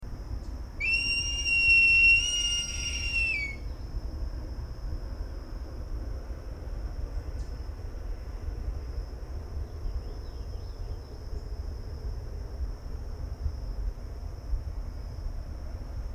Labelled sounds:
Great Black Hawk (Buteogallus urubitinga)
- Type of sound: song
- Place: Minatitlan, refineria de SAnta Alejandrina, Veracruz, Mexico
- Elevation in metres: 40
- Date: 2013-03-27 09:00
- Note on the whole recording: just below the bird